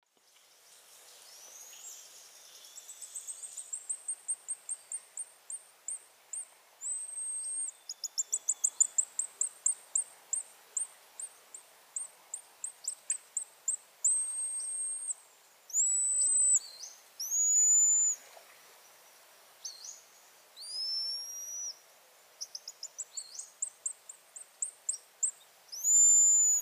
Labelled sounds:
Pigeon Guillemot (Cepphus columba)
- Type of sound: call, song
- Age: adult
- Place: Budd Inlet, Thurston County, Washington, United States
- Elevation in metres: -30
- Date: 2023-07-19 08:00
- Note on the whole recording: High pass filter used to reduce distant traffic noise, and light noise reduction also used. No shortening between intervals. Habitat: rocky tidal shoreline, sheer bluff with mixed forest above. All PIGUs recorded were in the water nearshore. Behavior: mostly resting in a loose flock on the water, occasionally flying or chasing each other. Weather: sunny, calm, relatively warm